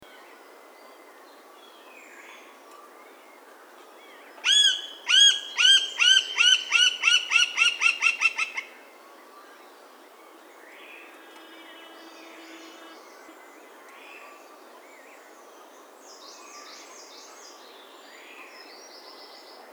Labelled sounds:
Bay Woodpecker (Blythipicus pyrrhotis)
- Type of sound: song
- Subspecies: pyrrhotis
- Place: Mishmi Hills, rd up to Muyudia hotel, Arunachal Pradesh, India
- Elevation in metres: 1900
- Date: 2013-04-09 08:20